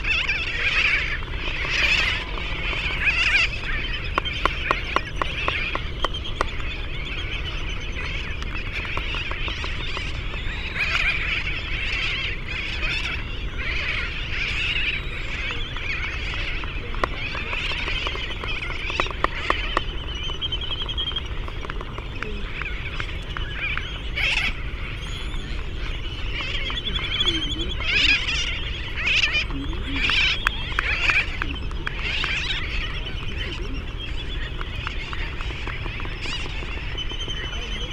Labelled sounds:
Sooty Tern (Onychoprion fuscatus)